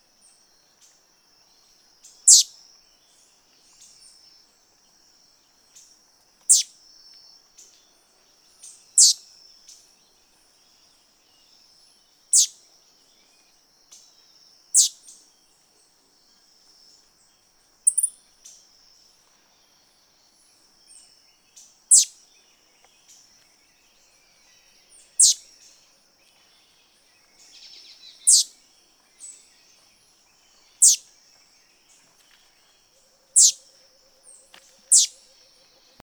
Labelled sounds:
Silver-throated Tanager (Tangara icterocephala)
- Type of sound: call